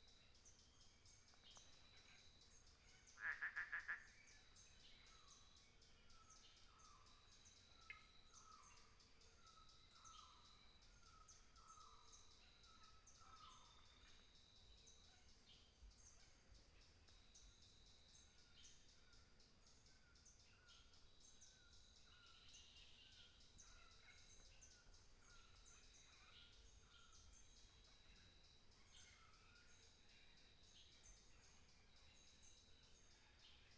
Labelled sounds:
Scaly-naped Amazon (Amazona mercenarius)
- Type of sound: call